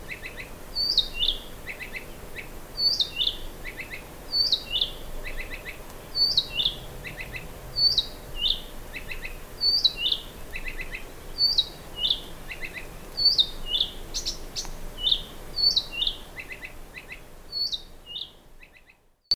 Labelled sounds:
Blyth's Reed Warbler (Acrocephalus dumetorum)
- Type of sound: song